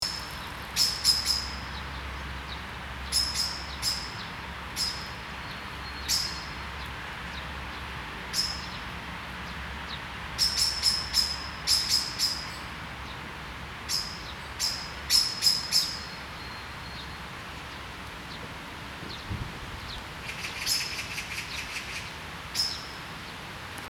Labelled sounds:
Chinese Blackbird (Turdus mandarinus)
- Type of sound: alarm call
- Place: Dalian, China
- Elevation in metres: 25
- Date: 2015-06-03 15:00
- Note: reacting to me walking by